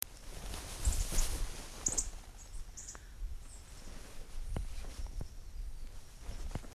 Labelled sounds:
Santa Marta Mountain Tanager (Anisognathus melanogenys)
- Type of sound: call, flight call
- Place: RNA El Dorado, Sierra de Santa Marta, Magdalena, Colombia
- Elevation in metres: 1900